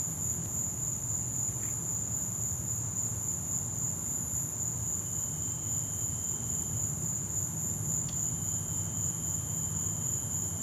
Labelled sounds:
Great Horned Owl (Bubo virginianus)
- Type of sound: song